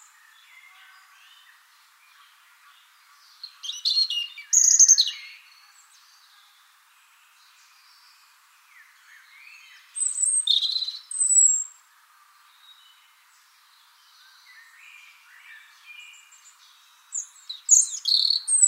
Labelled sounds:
European Robin (Erithacus rubecula)
- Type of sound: song